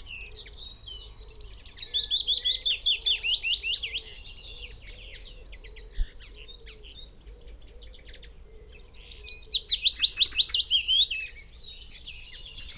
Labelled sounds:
Willow Warbler (Phylloscopus trochilus)
- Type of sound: song